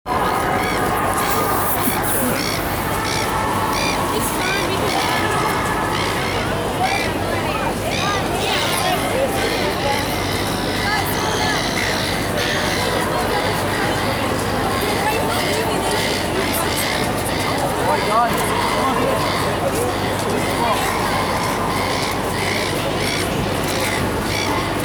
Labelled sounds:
Silver Gull (Chroicocephalus novaehollandiae)
- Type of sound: call
- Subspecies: novaehollandiae
- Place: Sydney, Council of the City of Sydney, New South Wales, Australia
- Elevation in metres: 30
- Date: 2019-03-15 13:18
- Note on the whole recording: Recorded during a climate strike rally then march